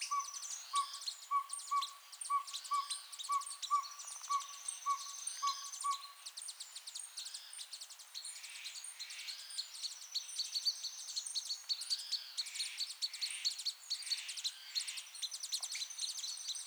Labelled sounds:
Mountain Pygmy Owl (Glaucidium gnoma)
- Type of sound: call